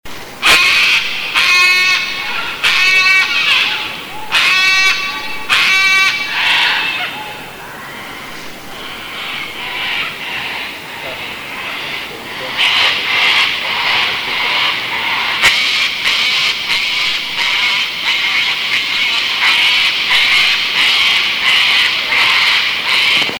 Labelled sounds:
Sulphur-crested Cockatoo (Cacatua galerita)
- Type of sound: song
- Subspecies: galerita
- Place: Royal National Park, New South Wales, Australia
- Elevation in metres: 60
- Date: 2007-08-01